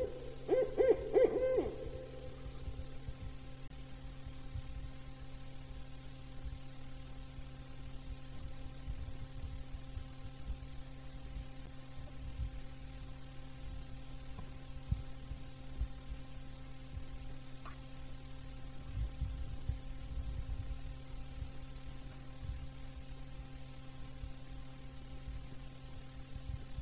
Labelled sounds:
Barred Owl (Strix varia)
- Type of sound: call